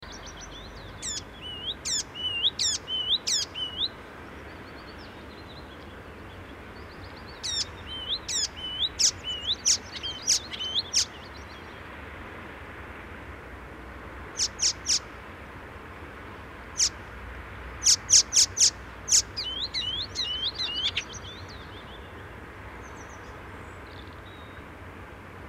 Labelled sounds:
Icterine Warbler (Hippolais icterina)
- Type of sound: song
- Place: Skare, Sandsöya, Möre og Romsdal, Norway
- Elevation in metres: 23
- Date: 2012-05-24 13:47